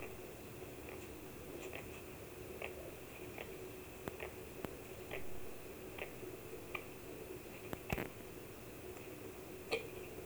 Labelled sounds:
Poecilimon inflatus